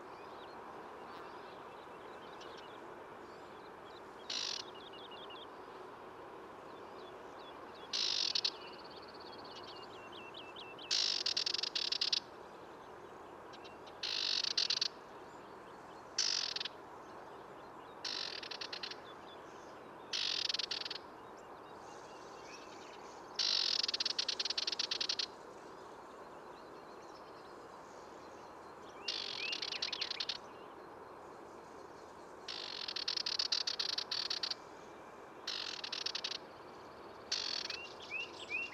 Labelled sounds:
Western Orphean Warbler (Curruca hortensis)
- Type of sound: call
- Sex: male
- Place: Plans de la Vinya nova, Collbató, Catalunya, Spain
- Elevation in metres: 440
- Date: 2018-06-26 08:30